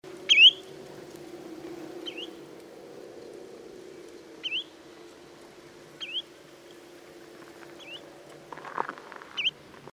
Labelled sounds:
Spotted Redshank (Tringa erythropus)
- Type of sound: call
- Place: Maldon District (near Tolleshunt D'Arcy), Essex, England, United Kingdom
- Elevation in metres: 0
- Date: 2017-09-01 18:30